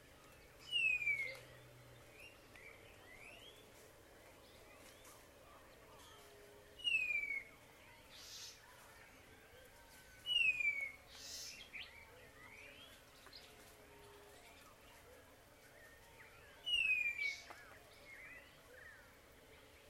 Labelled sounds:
Rufous-backed Thrush (Turdus rufopalliatus)
- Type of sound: call